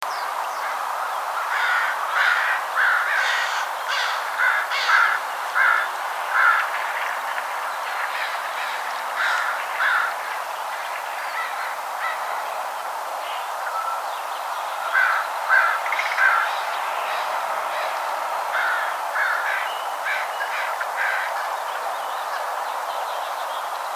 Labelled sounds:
American Crow (Corvus brachyrhynchos)
- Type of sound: call
- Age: adult
- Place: Darma Zen Rain Center, Portland, Multnomah County, Oregon, United States
- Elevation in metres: 70
- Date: 2019-01-30 10:35
- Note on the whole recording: Flock of birds bathing in puddles and hanging out in the general area